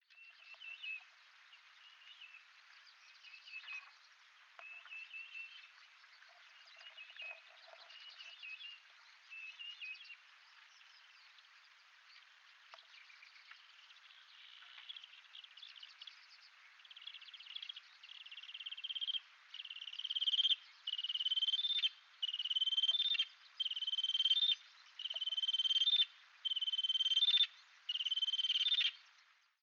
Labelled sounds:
Vulturine Guineafowl (Acryllium vulturinum)
- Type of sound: song
- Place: Larsen's Camp, Samburu GR, Kenya
- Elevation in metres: 850
- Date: 2015-04-30 18:00
- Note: Recorded in camp, birds were probably on opposite bank of the Ewaso Nyiro river. Recorded using iPhone 5s. High pass filter applied to recording at 1500Khz